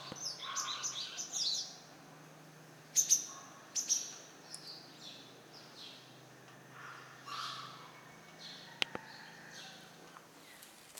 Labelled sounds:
White Wagtail (Motacilla alba)
- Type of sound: flight call, song
- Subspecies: leucopsis
- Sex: male
- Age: adult
- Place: Taiwan (near Jiji), Nantou County, Taiwan Province, Taiwan
- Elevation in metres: 260
- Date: 2013-03-31 10:24
- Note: First a short recording of one section of its melodic song between 2,500-8,000Hz, then its typical 2-noted flight call between 2,000-7,000Hz